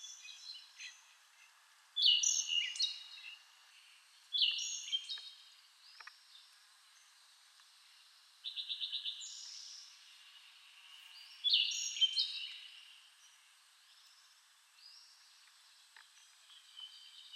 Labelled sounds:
Orange-billed Nightingale-Thrush (Catharus aurantiirostris)
- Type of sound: song